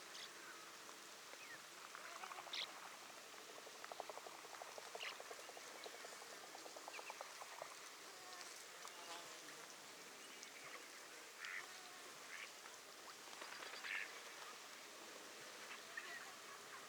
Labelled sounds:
Sand Martin (Riparia riparia)
- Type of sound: flight call
- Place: Tsagaan Burgaasanii Hüryee, Zereg, Khovd, Mongolia
- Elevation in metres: 1100
- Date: 2022-09-02 17:30